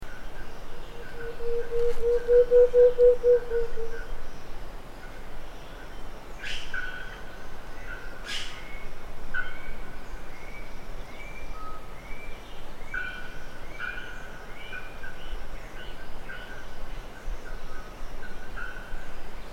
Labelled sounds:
Variegated Antpitta (Grallaria varia)
- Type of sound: song
- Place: Green Trail, Reserva Ecológica de Guapiaçu, RJ, Brazil
- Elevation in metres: 170
- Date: 2014-09-14 06:10
- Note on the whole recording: Plaintive song from bird not far up the slope away from the trail along the Red trail above the waterfall